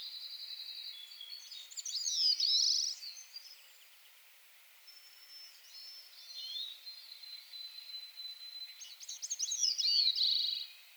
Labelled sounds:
Bicknell's Thrush (Catharus bicknelli)
- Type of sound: song